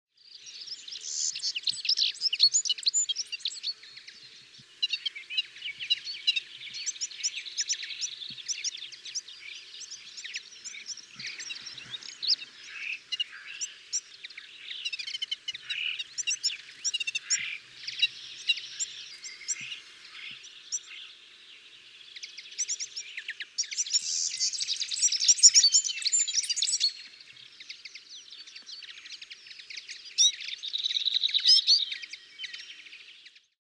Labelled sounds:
Citril Finch (Carduelis citrinella)
- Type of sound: call, song
- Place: Le Dévoluy, Hautes-Alpes, Provence-Alpes-Côte d'Azur, France
- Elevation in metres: 1000
- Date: 2011-05-17